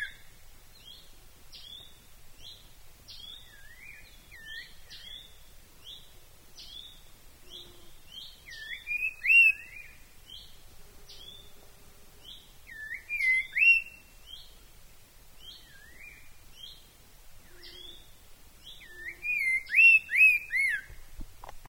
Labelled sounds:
Red-faced Liocichla (Liocichla phoenicea)
- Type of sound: song